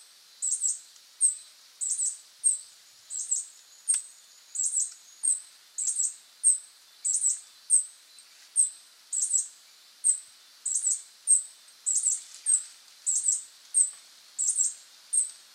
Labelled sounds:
Great-billed Hermit (Phaethornis malaris)
- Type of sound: song